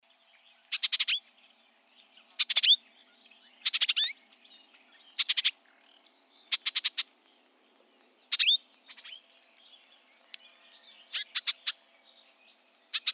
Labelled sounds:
Icterine Warbler (Hippolais icterina)
- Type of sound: alarm call, call
- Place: Broye-Aubigney-Montseugny, Haute-Saône, Bourgogne Franche-Comté, France
- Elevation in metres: 200
- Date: 1984-05-13 08:00